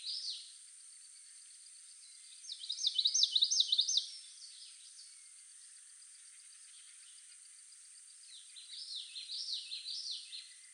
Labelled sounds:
Common Yellowthroat (Geothlypis trichas)
- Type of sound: song